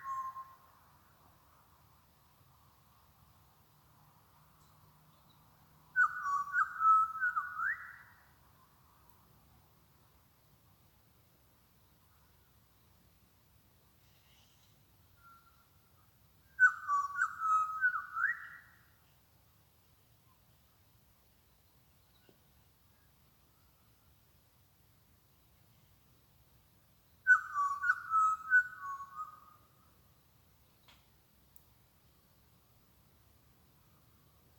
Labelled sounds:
Pied Butcherbird (Cracticus nigrogularis)
- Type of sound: call